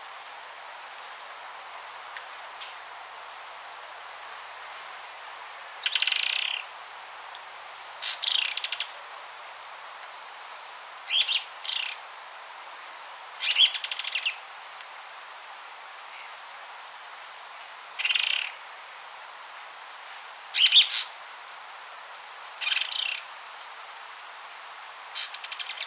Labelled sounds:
Rufous-crowned Elaenia (Elaenia ruficeps)
- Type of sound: song